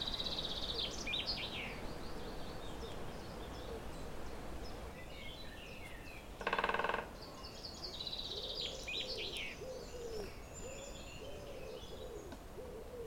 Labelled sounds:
Great Spotted Woodpecker (Dendrocopos major)
- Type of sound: call